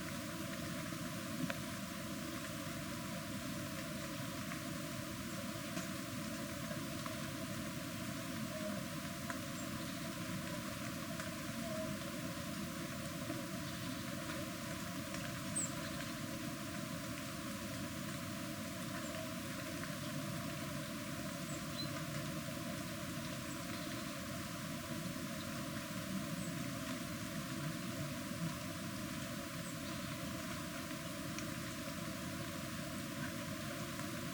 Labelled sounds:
Common Blackbird (Turdus merula)